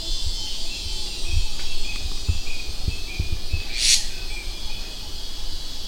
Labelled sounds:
Strong-billed Woodcreeper (Xiphocolaptes promeropirhynchus)
- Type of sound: song
- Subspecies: paraensis
- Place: Ipiranga do Norte, Mato Grosso, Brazil
- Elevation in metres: 360
- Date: 2021-10-14 05:00